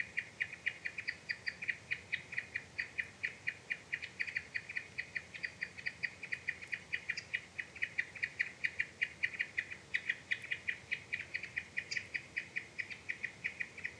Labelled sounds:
Parrot Crossbill (Loxia pytyopsittacus)